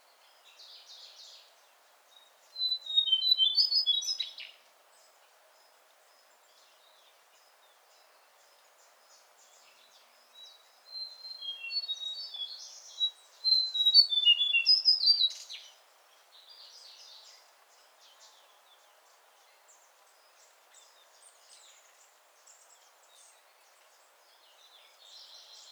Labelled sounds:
Lesser Shortwing (Brachypteryx leucophris)
- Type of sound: song